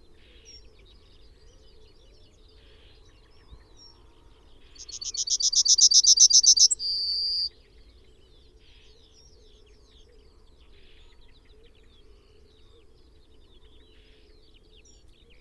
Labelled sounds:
Yellowhammer (Emberiza citrinella)
- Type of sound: song